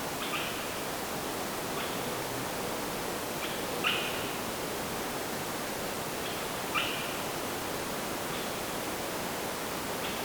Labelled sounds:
African Goshawk (Accipiter tachiro)
- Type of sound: call